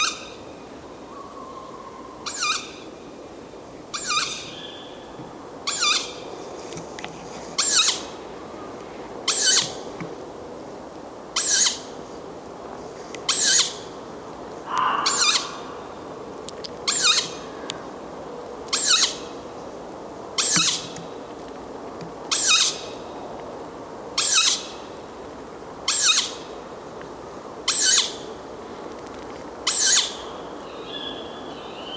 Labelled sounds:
Tawny Owl (Strix aluco)
- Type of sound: begging call, call
- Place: Great Britain, Central Bedfordshire, England, United Kingdom
- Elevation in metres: 70
- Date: 2020-06-13 22:17